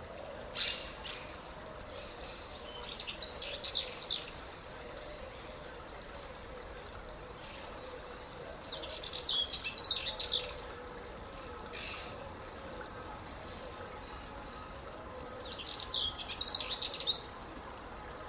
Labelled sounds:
Sardinian Warbler (Curruca melanocephala)
- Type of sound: song